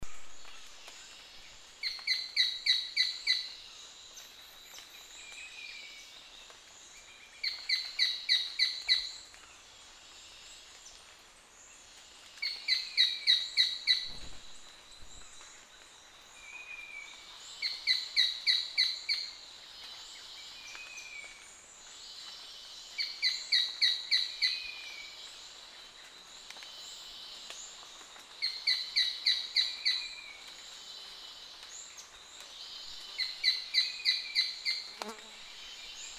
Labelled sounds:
Western Woodhaunter (Automolus virgatus)
- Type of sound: Call
- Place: Cerro Vistamares, Chagres NP, Panama
- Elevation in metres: 800
- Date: 2011-05-11